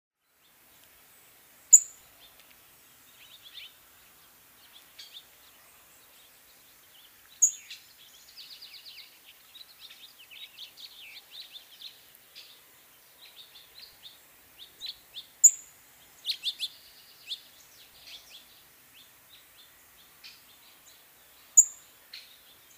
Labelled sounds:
Pacific-slope Flycatcher (Empidonax difficilis)
- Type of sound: call
- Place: Monument Rd and nearby trails, Tijuana River Valley, San Diego, California, United States
- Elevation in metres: 10
- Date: 2019-06-18 08:45
- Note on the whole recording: "tink" calls